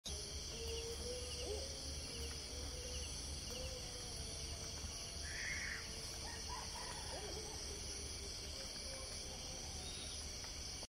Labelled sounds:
Buffy Fish Owl (Ketupa ketupu)
- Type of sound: call
- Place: Sekinchan, Selangor, Malaysia
- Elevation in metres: 10
- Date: 2021-03-28 06:00